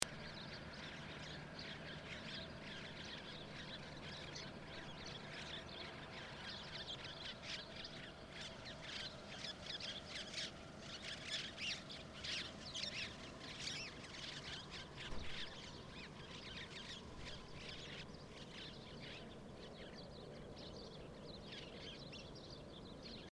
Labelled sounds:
House Sparrow (Passer domesticus)
- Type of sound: flight call
- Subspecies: indicus
- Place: Al Madinah Province, Saudi Arabia
- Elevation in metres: 40
- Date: 2018-11-13 07:00
- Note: not sure if this is the correct race as these birds which flew out of a roost seem to give a different call to the local birds but this could just be their flight call